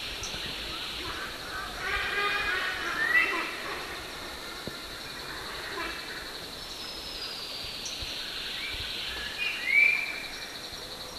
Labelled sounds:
Tanzanian Illadopsis (Illadopsis distans)